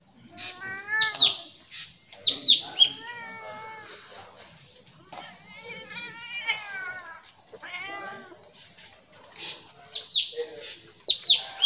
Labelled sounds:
Golden-fronted Leafbird (Chloropsis aurifrons)
- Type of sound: aberrant, call, song
- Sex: male
- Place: Bengaluru, Ramanagara, Karnataka, India
- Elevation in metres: 850
- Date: 2021-10-20 16:30